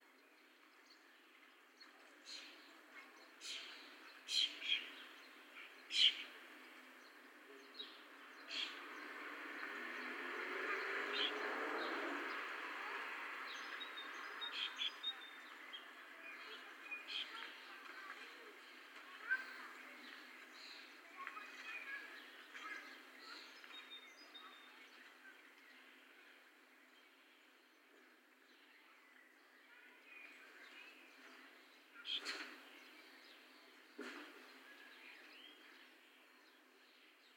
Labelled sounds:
Common Blackbird (Turdus merula)
- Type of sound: alarm call, call, song
- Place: Bobingen / Schwettinger -in Bayern, Germany
- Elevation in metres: 516
- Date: 2021-05-13